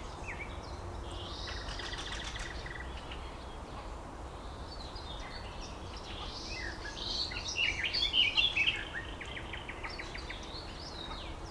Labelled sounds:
Garden Warbler (Sylvia borin)
- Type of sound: song